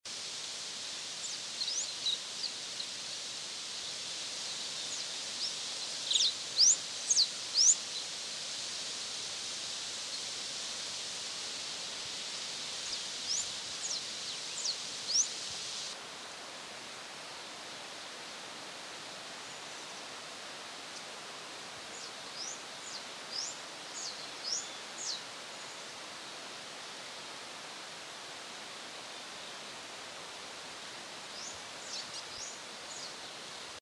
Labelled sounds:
Blue-and-yellow Tanager (Rauenia bonariensis)
- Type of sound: subsong
- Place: Rio Mizque, Saipina, Santa Cruz, Bolivia
- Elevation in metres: 1380
- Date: 2021-02-26 16:52
- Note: DCB 832-2c